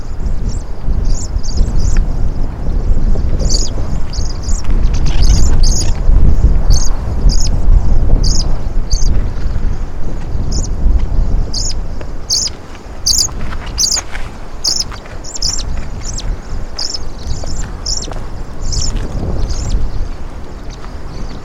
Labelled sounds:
Tepui Parrotlet (Nannopsittaca panychlora)
- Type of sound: call
- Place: Acampamento base do Monte Roraima, Venezuela
- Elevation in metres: 1900
- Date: 2017-02-04 07:00